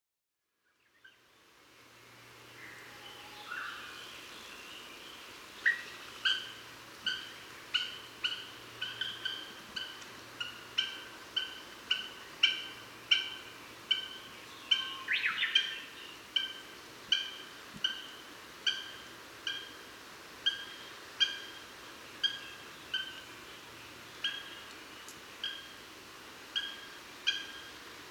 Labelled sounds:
Japanese Green Woodpecker (Picus awokera)
- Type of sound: call
- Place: Kirishima forest, Japan
- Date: 2015-05-24 17:30